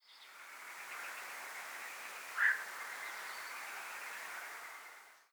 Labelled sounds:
Black-crowned Night Heron (Nycticorax nycticorax)
- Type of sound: flight call
- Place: Waltenheim, Haut-Rhin, Grand Est, France
- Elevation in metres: 280
- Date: 2020-06-02 03:06
- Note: Recorded with Olympus LS-P4 and Primo EM-172 microphones Filters used: Fade in, fade out, high-pass filter 1000 Hz -12dB